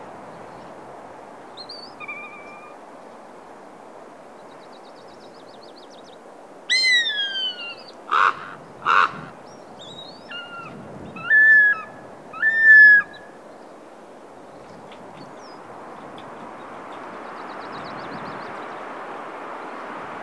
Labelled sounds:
Grey Hawk (Buteo plagiatus)
- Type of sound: call
- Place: Buenos Aires NWR HQ, Pima County, Arizona, United States
- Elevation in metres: 1100
- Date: 2015-05-27 10:40
- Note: Two adult Grey Hawks sitting in a pine tree (Pinus sp) which has a Great Horned Owl nest that the hawks had taken over. After food exchange of XC255325 birds flew up to the nest and dropped the prey item. Amplified and Northern Raven clipped for XC255327